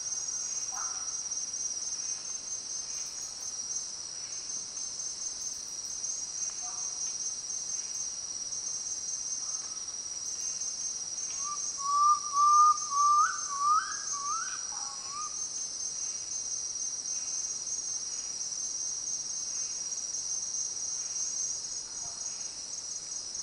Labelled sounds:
Oriental Bay Owl (Phodilus badius)
- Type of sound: song